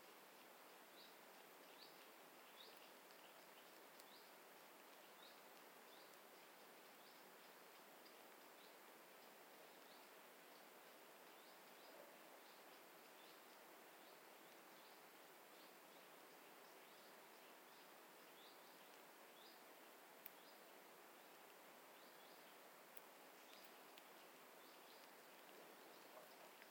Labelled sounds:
Common Chiffchaff (Phylloscopus collybita)
- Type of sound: call